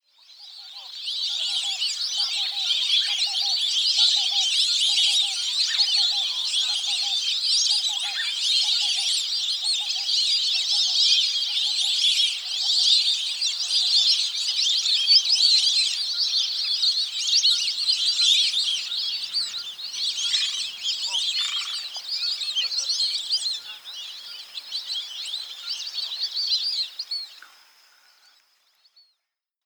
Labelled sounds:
White-faced Whistling Duck (Dendrocygna viduata)
- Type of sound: call
- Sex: female, male
- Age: adult, juvenile
- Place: Kartong, Kombo South, West Coast Region, Gambia
- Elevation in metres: 0
- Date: 2021-11-29 10:00